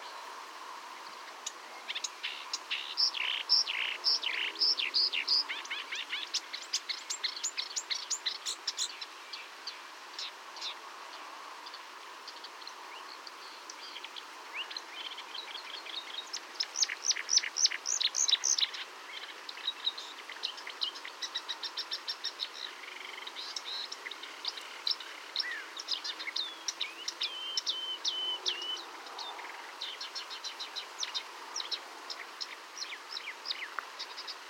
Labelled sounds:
Marsh Warbler (Acrocephalus palustris)